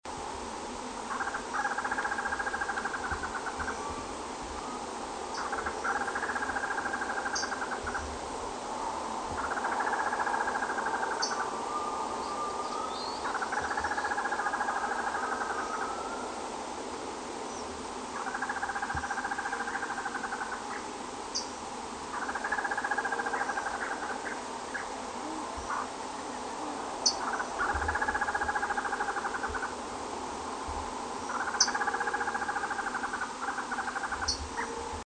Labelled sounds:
Bananal Antbird (Cercomacra ferdinandi)
- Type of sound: song
- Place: rio javaés e arredores, Lagoa da Confusão, Tocantins, Brazil
- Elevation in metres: 180
- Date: 2017-07-09 06:30